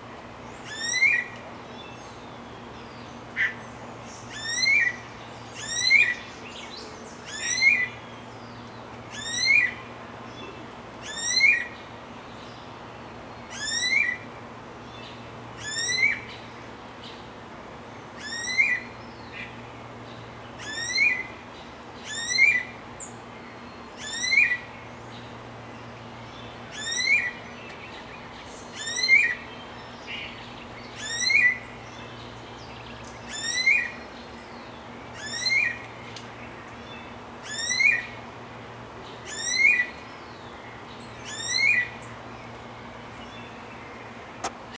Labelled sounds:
White-throated Thrush (Turdus assimilis)
- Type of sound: song